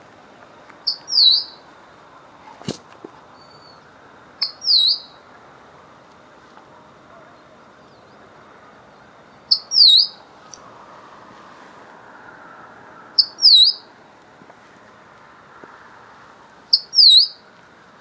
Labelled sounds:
Spot-tailed Nightjar (Hydropsalis maculicaudus)
- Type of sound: song
- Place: Setor Samambaia, mata seca, perto da UFG-Agronomia, Goiânia-Goiás, Brazil
- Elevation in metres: 750
- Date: 2019-09-21 5:23